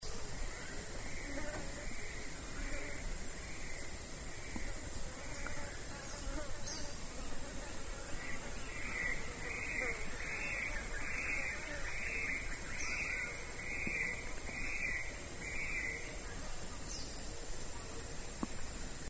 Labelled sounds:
Sulawesi Cicadabird (Edolisoma morio)
- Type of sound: song
- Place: Pulau Batudaka, Togian Islands, nr Unauna, Indonesia
- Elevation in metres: 90
- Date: 2011-06-22 15:20
- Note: This is the most frequently heard vocalisation. Two birds calling. It is not clear whether the subspecies on Togian is the same as that on mainland Sulawesi